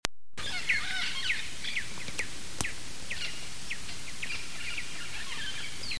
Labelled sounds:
Scaly-naped Amazon (Amazona mercenarius)
- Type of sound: flight call
- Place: Lepipuerto, Serrania de los Yariguies, Colombia
- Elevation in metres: 2900